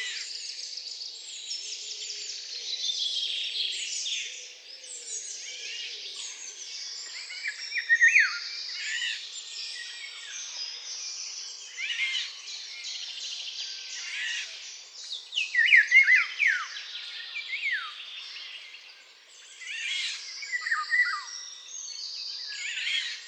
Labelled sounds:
Eurasian Golden Oriole (Oriolus oriolus)